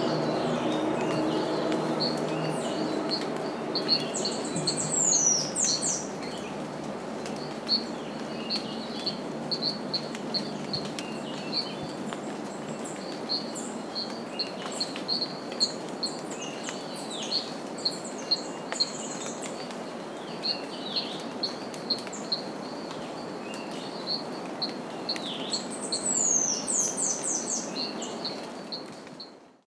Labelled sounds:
Montane Woodcreeper (Lepidocolaptes lacrymiger)
- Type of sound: song